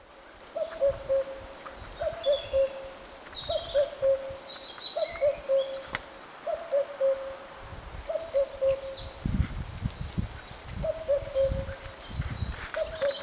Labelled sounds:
Common Cuckoo (Cuculus canorus)
- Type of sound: song
- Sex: male
- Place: Mokerc, Ig, Ljubljana, Slovenia
- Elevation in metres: 750
- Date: 2022-04-19 11:30